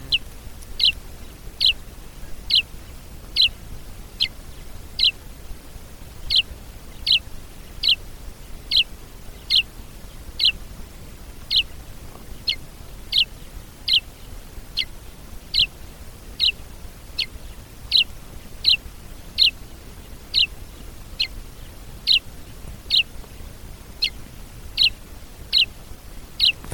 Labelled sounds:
Desert Sparrow (Passer simplex)
- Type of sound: song
- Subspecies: saharae
- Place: Erg Chebbi, Morocco
- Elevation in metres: 400
- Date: 2011-03-21